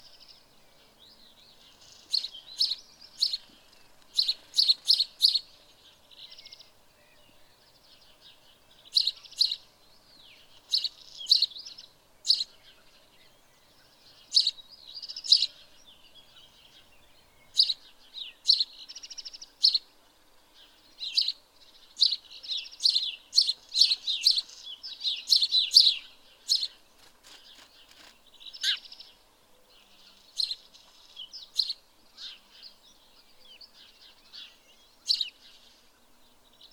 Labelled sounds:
House Sparrow (Passer domesticus)
- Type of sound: call, song
- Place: Arboussols, Pyrénées-Orientales, Occitanie, France
- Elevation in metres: 600
- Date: 2019-04-06 08:00